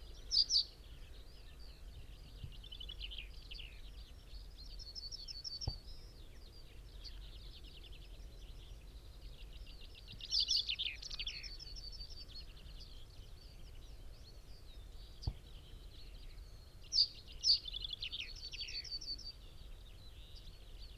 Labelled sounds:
Common Reed Bunting (Emberiza schoeniclus)
- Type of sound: song